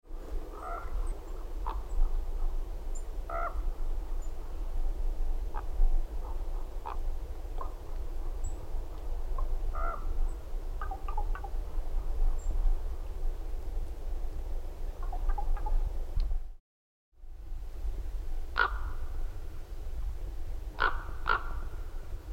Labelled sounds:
Northern Raven (Corvus corax)
- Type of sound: flight call
- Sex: female, male
- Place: Gmina Lipowiec Kościelny, mławski, mazowieckie, Poland
- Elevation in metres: 160
- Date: 2017-01-26 11:00
- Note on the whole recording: Mating flight